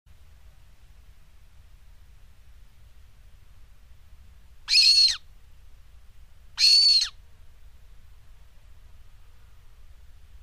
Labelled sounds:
Montagu's Harrier (Circus pygargus)
- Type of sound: call
- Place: Sierra Norte de Sevilla (near Gerena), Sevilla, Andalucía, Spain
- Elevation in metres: 60
- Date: 2017-04-06